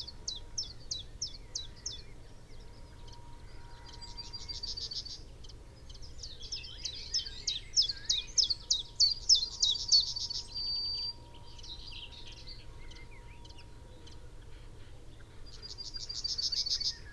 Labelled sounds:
Common Chiffchaff (Phylloscopus collybita)
- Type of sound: song